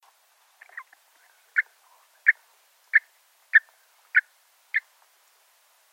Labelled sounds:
Junin Grebe (Podiceps taczanowskii)
- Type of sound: call
- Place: Lake Junin (Junin), Peru
- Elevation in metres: 4100
- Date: 2015-06-03 08:30